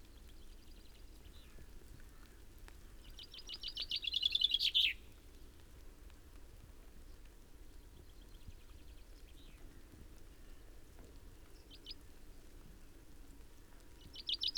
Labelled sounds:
Common Chaffinch (Fringilla coelebs)
- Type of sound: song